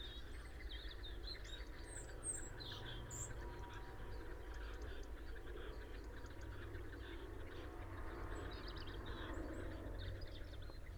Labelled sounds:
Red-legged Partridge (Alectoris rufa)